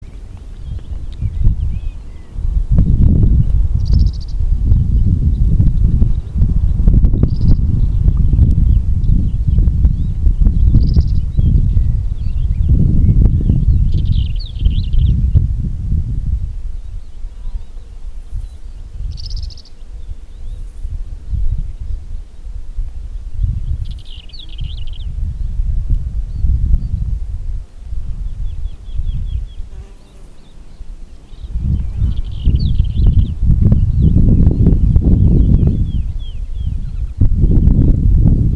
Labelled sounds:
Western Black-eared Wheatear (Oenanthe hispanica)
- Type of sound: song
- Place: Sierra de Segura (near La Toba), Jaén, Andalucía, Spain
- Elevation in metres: 1600
- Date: 2020-05-24 12:00